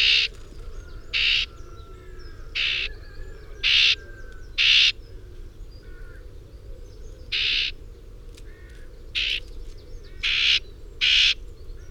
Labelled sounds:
Common Whitethroat (Curruca communis)
- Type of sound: call